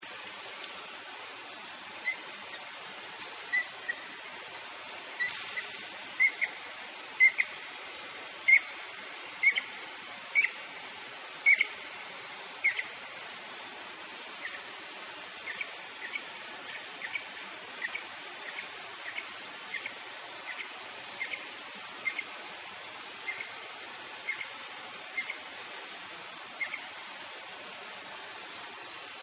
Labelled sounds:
Northern White-fringed Antwren (Formicivora intermedia)
- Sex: female
- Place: Parque Nacional Cerro Saroche, Lara, Venezuela
- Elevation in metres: 800
- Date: 2014-12-28 14:30
- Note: Canto despues de comer